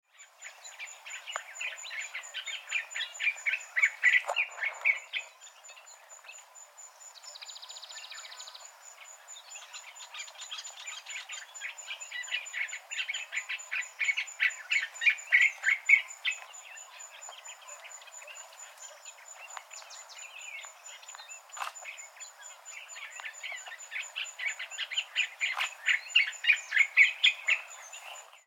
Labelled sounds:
Yellow-whiskered Greenbul (Eurillas latirostris)
- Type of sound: song
- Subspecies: latirostris
- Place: Nandi County, Kenya
- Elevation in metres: 1500
- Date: 2016-10-27 10:30